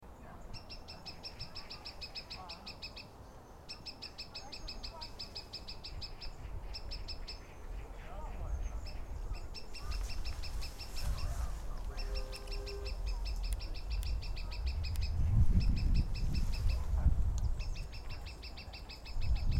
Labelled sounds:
Chinese Nuthatch (Sitta villosa)
- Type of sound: alarm call
- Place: Beijing, Beijing, China
- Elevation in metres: 100
- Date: 2021-10-17 13:30
- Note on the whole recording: same bird as in XC681016, its alarm call drawed attention of magpies